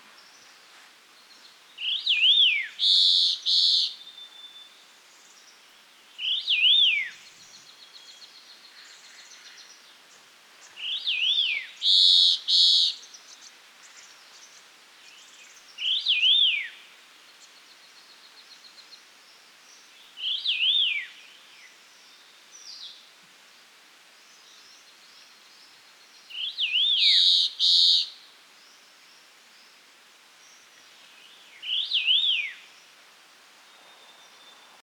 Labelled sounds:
Scaly Laughingthrush (Trochalopteron subunicolor)
- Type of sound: song